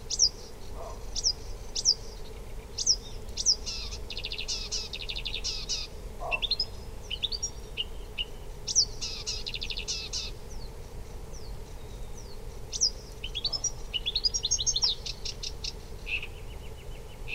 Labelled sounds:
Blyth's Reed Warbler (Acrocephalus dumetorum)